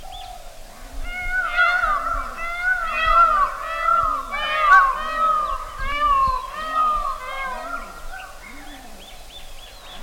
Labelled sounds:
Indian Peafowl (Pavo cristatus)
- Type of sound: song
- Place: Ranthambhore Fort, Sawai Madhopur, Rajasthan, India
- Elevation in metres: 380
- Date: 1989-05-08 05:30
- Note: Open forest behind Joghi Mahal near edges of Padam Talao